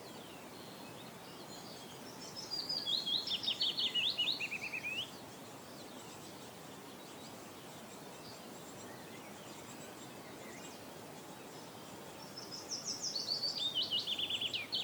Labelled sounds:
Willow Warbler (Phylloscopus trochilus)
- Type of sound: song